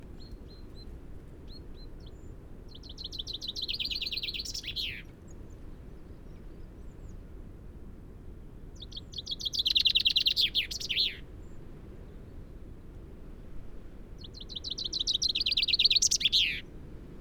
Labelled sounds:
Common Chaffinch (Fringilla coelebs)
- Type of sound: song
- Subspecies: coelebs
- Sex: male
- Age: adult
- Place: Ryedale District (near Helperthorpe), North Yorkshire, England, United Kingdom
- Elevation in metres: 80
- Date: 2020-02-25 07:53
- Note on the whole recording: Chaffinch song ... parabolic ... not filtered ... background noise